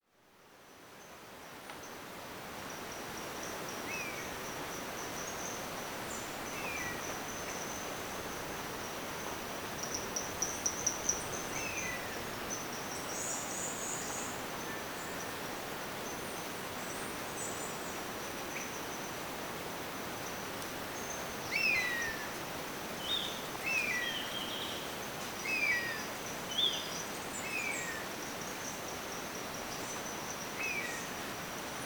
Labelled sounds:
Barred Hawk (Morphnarchus princeps)
- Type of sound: song
- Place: Reserva Natural río Ñambí, Vereda el Barro, Altaquer, Barbacoas, Nariño., Colombia
- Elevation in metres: 1150
- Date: 2014-01-27 11:00
- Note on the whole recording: Distance: 100 m to mic. ID accurancy: 100%. Habitat: Canopy of low montane rain forest. Code: NAMBI _1487. TASCAM DR 100 MKII with Sennheiser ME 66